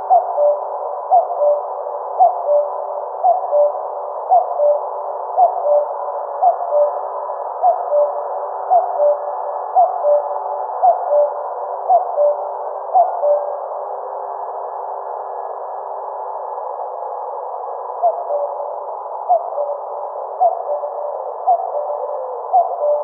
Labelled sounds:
Common Cuckoo (Cuculus canorus)
- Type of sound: song